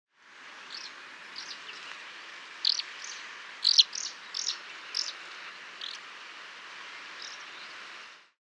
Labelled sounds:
Asian House Martin (Delichon dasypus)
- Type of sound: call
- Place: Monastery south of Lhasa, China
- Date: 2019-07-24 11:00